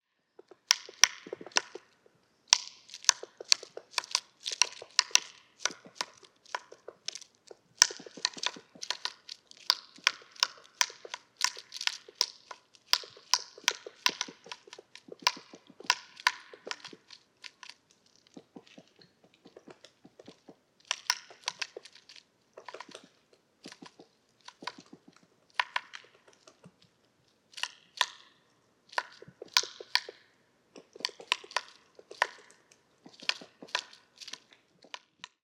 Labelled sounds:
Eurasian Three-toed Woodpecker (Picoides tridactylus)
- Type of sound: pecking
- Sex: male
- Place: Stor-Bränntjärnmyran, Vindeln Municipality, Västerbottens län, Sweden
- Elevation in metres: 220
- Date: 2023-09-07 07:00
- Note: SNR 67dB (ISO/ITU). Two birds working on spruce stems in old-growth forest